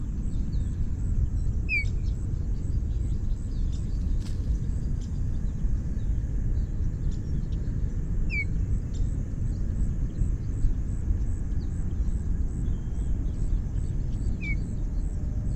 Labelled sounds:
White-tailed Kite (Elanus leucurus)
- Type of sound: call
- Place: Minatitlan, refineria de SAnta Alejandrina, Veracruz, Mexico
- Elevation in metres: 40
- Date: 2015-12-01 10:00